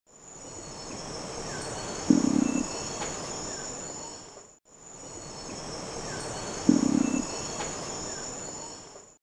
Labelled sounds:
Long-wattled Umbrellabird (Cephalopterus penduliger)
- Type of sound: call
- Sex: male
- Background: Dusky Pigeon (Patagioenas goodsoni)
- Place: Esmeraldas: Corriente Grande, Estero Sabalito, Río Chimbagal, Ecuador
- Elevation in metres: 80
- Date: 2001-03-14
- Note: Moore et al. 2013: Bird Sounds of Ecuador DVD Near femeale. Looped once